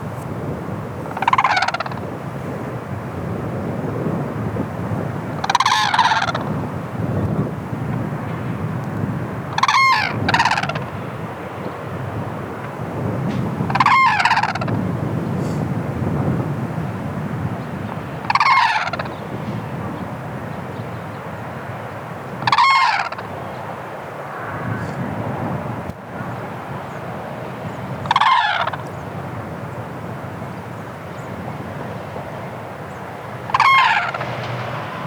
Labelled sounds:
Red-crowned Crane (Grus japonensis)
- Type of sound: song
- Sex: female, male
- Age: adult
- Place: Kushiro, Hokkaido, Japan
- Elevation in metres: 10
- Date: 2023-11-03 07:30